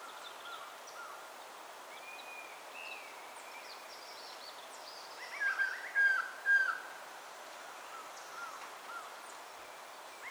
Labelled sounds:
Collared Trogon (Trogon collaris)
- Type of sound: song